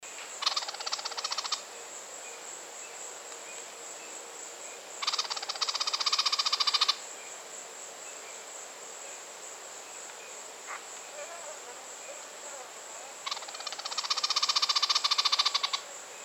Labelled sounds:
Fischer's Greenbul (Phyllastrephus fischeri)
- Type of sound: call
- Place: Arabuko-Sokoke Forest, Kenya
- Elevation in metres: 60
- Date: 2018-12-03 07:49